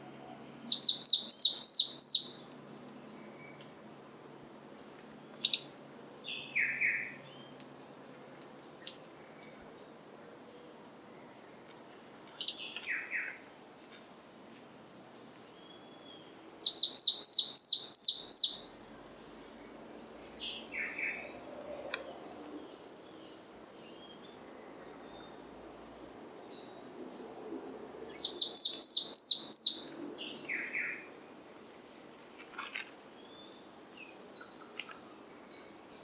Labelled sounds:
Black-throated Antbird (Myrmophylax atrothorax)
- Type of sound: song
- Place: Meerzorg, Meerzorg, Commewijne, Suriname
- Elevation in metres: 10
- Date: 2019-03-02 00:00